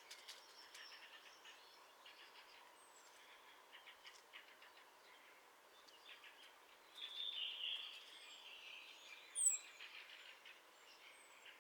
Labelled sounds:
Redwing (Turdus iliacus)